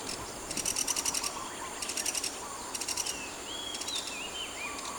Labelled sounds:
Sunda Pygmy Woodpecker (Yungipicus moluccensis)
- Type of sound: flight call
- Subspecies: moluccensis
- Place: Sumatra, Kabupaten Pelalawan, Riau, Indonesia
- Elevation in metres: 10
- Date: 2019-06-06 07:30
- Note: HPF -6dB applied